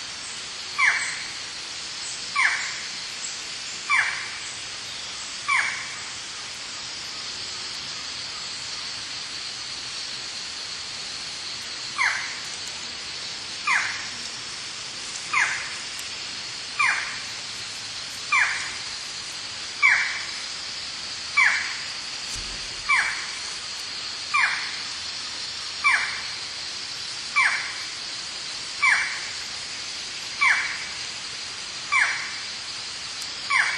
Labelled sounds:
Barred Forest Falcon (Micrastur ruficollis)
- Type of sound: call